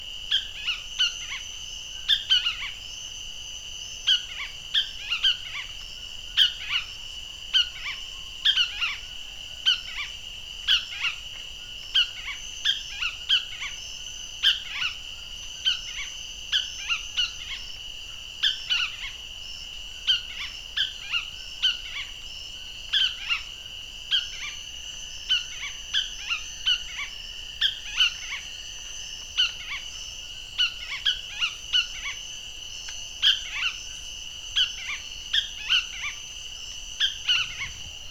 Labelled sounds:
Ruddy Spinetail (Synallaxis rutilans)
- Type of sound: song
- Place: Alta Floresta area, Mato Grosso, Brazil
- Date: 2005-07-23 17:00
- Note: ID certainty 100%. (Archiv. tape 374 side A track 8 seq. B)